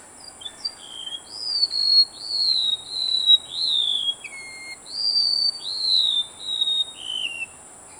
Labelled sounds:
Golden-bellied Gerygone (Gerygone sulphurea)
- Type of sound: call
- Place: Taman Wisata Alam Mangrove Angke Kapuk, Indonesia
- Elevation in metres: 0
- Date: 2019-06-23 08:30